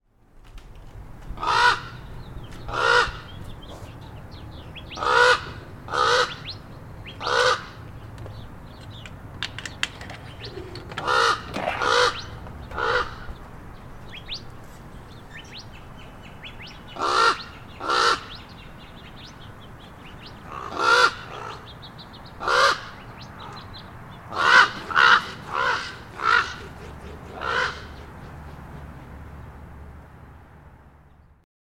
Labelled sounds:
Northern Raven (Corvus corax)
- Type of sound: call
- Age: adult
- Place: Seneca St, Tucson, Pima County, Arizona, United States
- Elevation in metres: 750
- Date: 2023-09-29 08:07
- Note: Calling from the ground near a domestic housecat in an urban environment